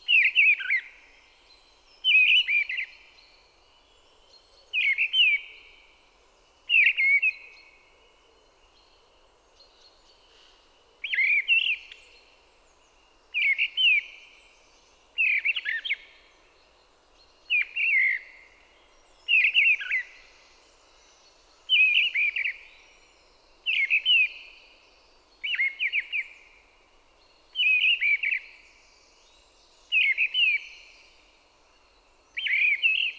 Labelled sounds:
Mistle Thrush (Turdus viscivorus)
- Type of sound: song